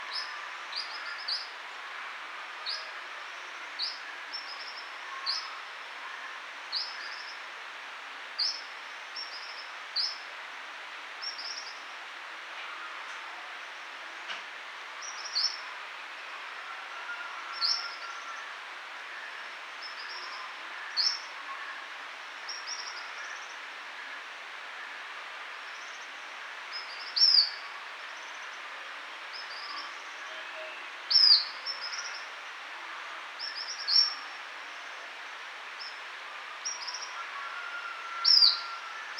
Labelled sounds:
Greenish Elaenia (Myiopagis viridicata)
- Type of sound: dawn song
- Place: Hotel Balandu, Jardín, Antioquia, Colombia
- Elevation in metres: 1800
- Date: 2019-12-08 05:30
- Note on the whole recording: Vocalizing early in the dawn chorus, before sunrise, from the cleared area around the hotel buildings